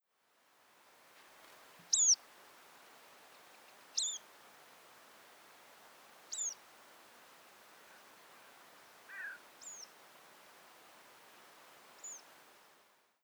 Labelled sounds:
Red-throated Pipit (Anthus cervinus)
- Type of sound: flight call
- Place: Lahe, Peipsiääre Parish, Tartu maakond, Estonia
- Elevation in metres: 30
- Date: 2022-09-18 09:30